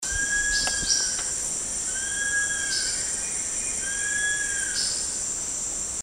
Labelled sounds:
Long-billed Woodcreeper (Nasica longirostris)
- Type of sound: song
- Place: Explorama Lodge, Loreto, Peru
- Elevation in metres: 100
- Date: 2008-11-24 08:00